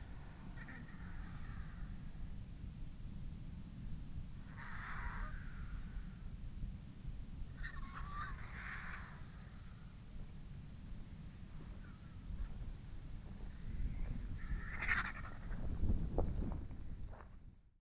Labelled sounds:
Griffon Vulture (Gyps fulvus)
- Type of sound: call